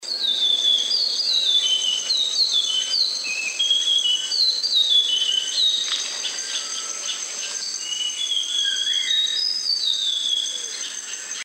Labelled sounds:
Yellow-bellied Gerygone (Gerygone chrysogaster)
- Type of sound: song
- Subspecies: chrysogaster
- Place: Wewak, East Sepik Province, Papua New Guinea
- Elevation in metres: 380
- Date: 1990-07-30 07:00